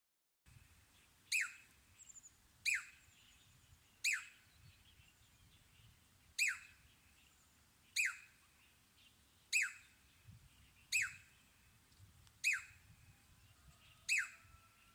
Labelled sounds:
Masked Laughingthrush (Pterorhinus perspicillatus)
- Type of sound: call
- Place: Jiujiang Shi, Jiangxi Sheng, China
- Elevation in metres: 40
- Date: 2020-02-11 14:30